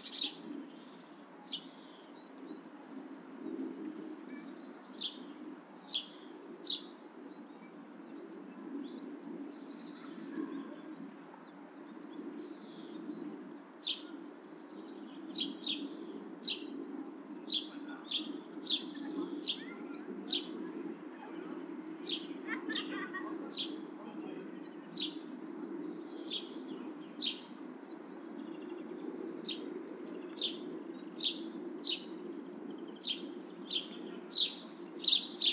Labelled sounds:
House Sparrow (Passer domesticus)
- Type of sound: call